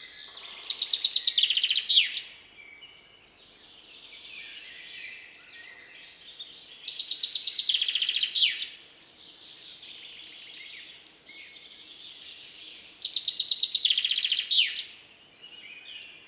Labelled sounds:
Common Chaffinch (Fringilla coelebs)
- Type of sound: song